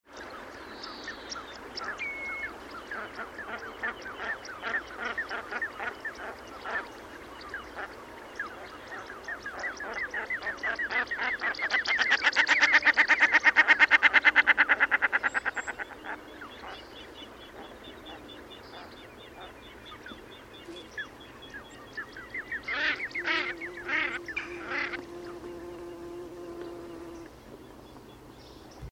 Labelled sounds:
Common Shelduck (Tadorna tadorna)
- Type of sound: song
- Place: Segerstads fyr, Öland, Sweden
- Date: 2009-04-24